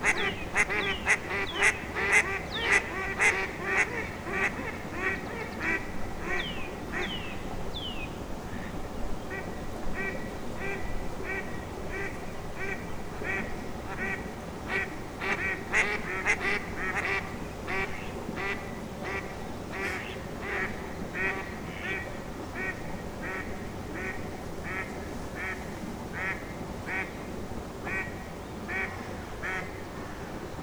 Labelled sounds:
Mallard (Anas platyrhynchos)
- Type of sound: call